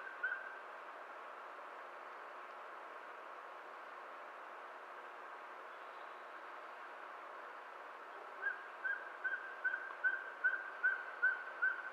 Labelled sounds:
Ferruginous Pygmy Owl (Glaucidium brasilianum)
- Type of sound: song